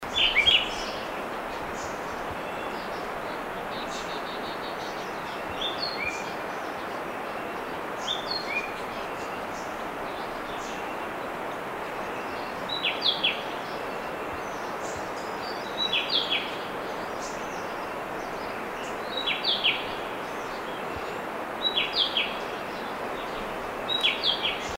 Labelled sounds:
Ashy Drongo (Dicrurus leucophaeus)
- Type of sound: song
- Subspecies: hopwoodi
- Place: Trashigang, Bhutan
- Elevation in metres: 2100
- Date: 2012-11-23 10:00